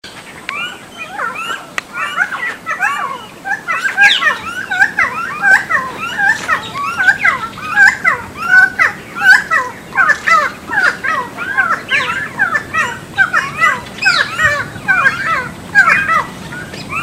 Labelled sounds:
Hornbill Friarbird (Philemon yorki)
- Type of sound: song
- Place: Daintree River, Queensland, Australia
- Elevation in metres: 20
- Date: 2014-12-29 07:30